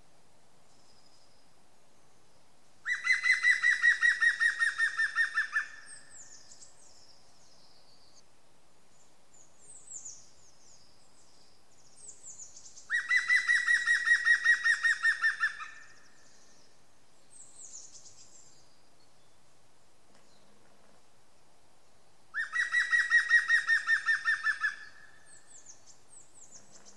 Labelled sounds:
European Green Woodpecker (Picus viridis)
- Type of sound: song